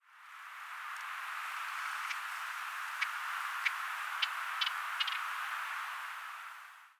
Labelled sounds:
Ticking Doradito (Pseudocolopteryx citreola)
- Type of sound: song
- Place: Desembocadura del rio Maipo, Chile
- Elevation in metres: 0
- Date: 2020-01-19 20:30